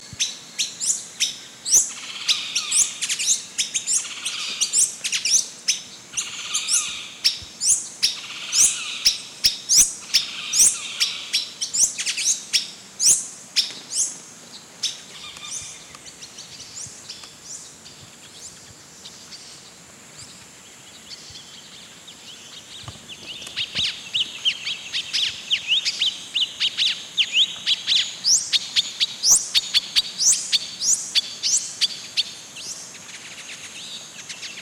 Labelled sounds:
Silver-beaked Tanager (Ramphocelus carbo)
- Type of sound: song
- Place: km 88 area, Bolivar, Venezuela
- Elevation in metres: 100
- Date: 2002-07-25 08:30
- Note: ID certainty 100%. (Archiv. tape 152 side B track 24 seq. A)